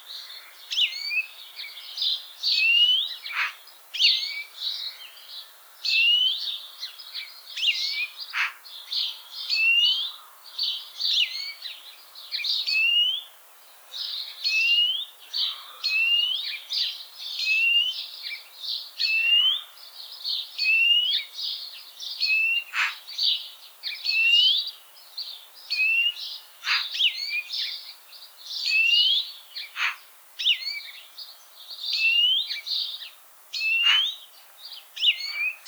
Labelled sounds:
European Greenfinch (Chloris chloris)
- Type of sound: call
- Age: adult
- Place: Thaining, Landsberg am Lech, Oberbayern, Bayern, Germany
- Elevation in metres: 700
- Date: 2024-02-03 08:22
- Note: In a garden tree. Calls - which rarely happens - a long series of special ascending calls - which I have named "question mark calls"